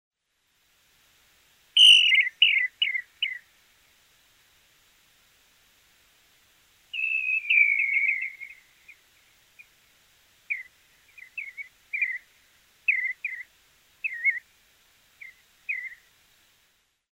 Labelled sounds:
Tawny-throated Dotterel (Oreopholus ruficollis)
- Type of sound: call
- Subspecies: ruficollis
- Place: Estancia 25 de Mayo (La Seccion), El Calafate, Santa Cruz, Argentina
- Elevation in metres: 25